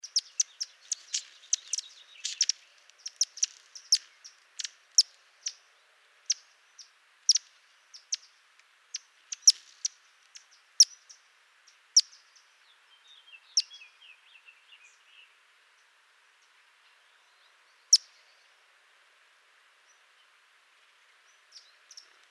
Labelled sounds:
Rivoli's Hummingbird (Eugenes fulgens)
- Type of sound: call
- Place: Portal, Arizona, United States
- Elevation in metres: 1400
- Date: 2015-04-29 18:46
- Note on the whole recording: primary bird of previous recording still perched and giving sweet chirp series occasionally; other birds perched and interacting at feeder, up to four at once, all adult males, but mostly feeding peaceably; includes some rasping interaction calls, e.g., 0:01 and 0:02 and 2:25; and throat interaction rattles, e.g., 2:30; second recording of this situation on this date